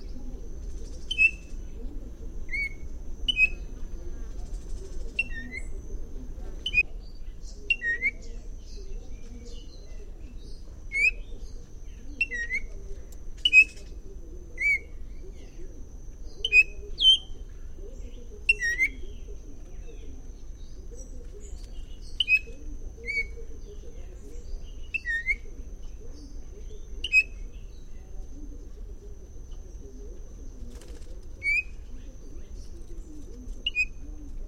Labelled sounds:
Altamira Oriole (Icterus gularis)
- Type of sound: call